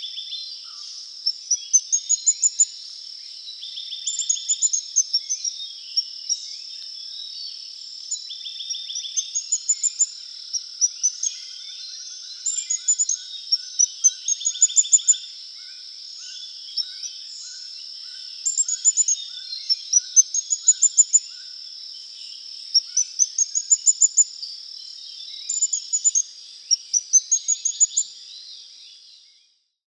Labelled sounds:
Legge's Flowerpecker (Dicaeum vincens)
- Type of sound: song
- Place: Kudawa area, Sri Lanka
- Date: 2016-03-31 6:00